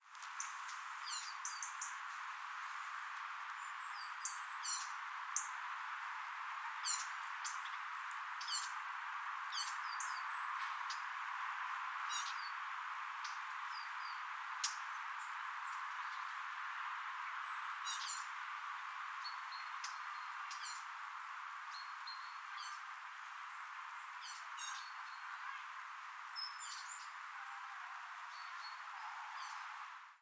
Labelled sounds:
Eurasian Blackcap (Sylvia atricapilla)
- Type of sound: alarm call, call
- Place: Arenzano, Città Metropolitana di Genova, Liguria, Italy
- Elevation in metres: 20
- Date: 2022-01-17 09:46